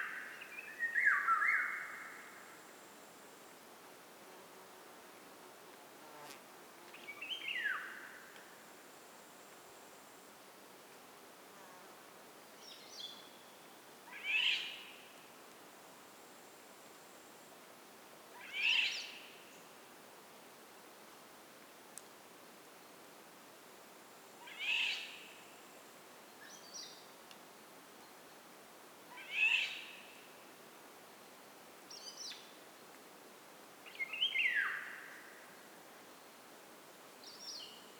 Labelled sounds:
Eurasian Golden Oriole (Oriolus oriolus)